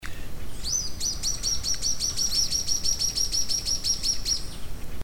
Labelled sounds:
Social Flycatcher (Myiozetetes similis)
- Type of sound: song
- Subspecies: pallidiventris
- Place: Praia do Felix, Ubatuba, Sao Paulo, Brazil
- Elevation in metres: 2
- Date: 2004-02-16 06:37